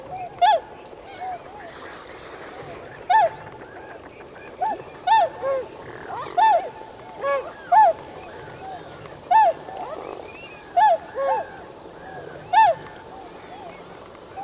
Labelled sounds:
Tundra Swan (Cygnus columbianus)
- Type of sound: call
- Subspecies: bewickii
- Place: Arrondissement de Bar-sur-Aube (near Radonvilliers), Aube, Grand Est, France
- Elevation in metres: 140
- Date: 2022-01-01 08:00